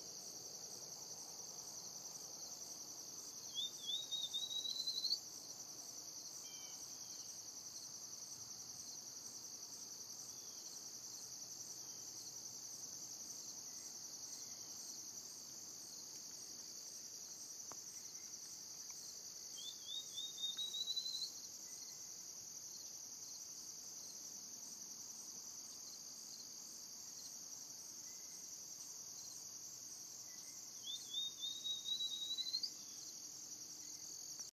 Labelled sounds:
Field Sparrow (Spizella pusilla)
- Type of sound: song